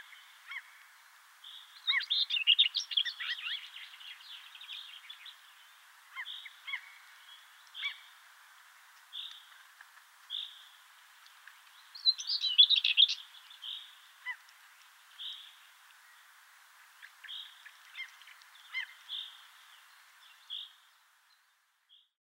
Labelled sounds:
Common Whitethroat (Curruca communis)